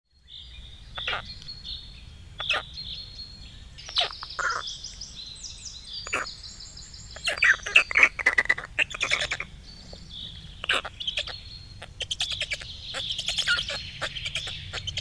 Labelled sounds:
Black Stork (Ciconia nigra)
- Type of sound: begging call, call
- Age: nestling
- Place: Ähijärve, Antsla Parish, Võru maakond, Estonia
- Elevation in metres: 80
- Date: 2018-05-24 10:17